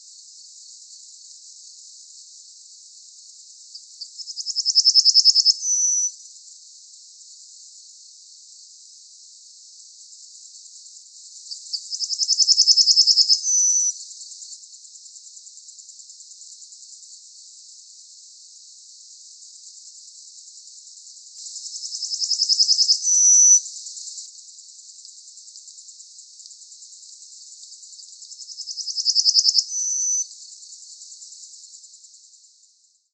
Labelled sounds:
Yellowhammer (Emberiza citrinella)
- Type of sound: song